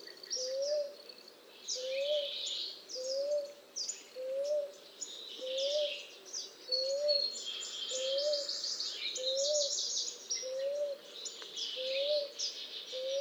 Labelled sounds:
Common Ground Dove (Columbina passerina)
- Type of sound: song